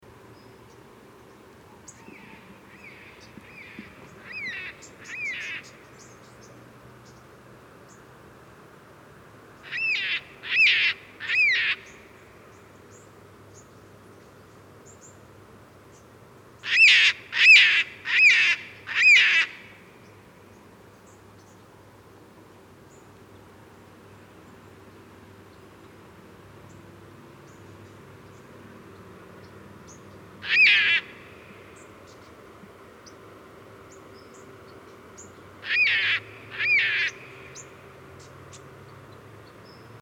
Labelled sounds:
Yellow-tailed Black Cockatoo (Zanda funerea)
- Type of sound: flight call
- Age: adult
- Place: Latrobe, Latrobe Council, Tasmania, Australia
- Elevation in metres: 10
- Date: 2020-06-02 09:30